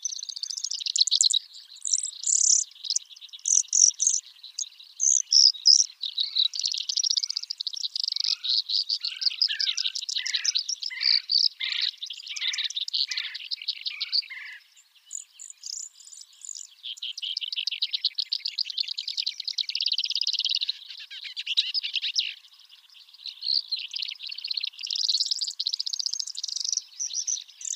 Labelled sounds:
Brewer's Sparrow (Spizella breweri)
- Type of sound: song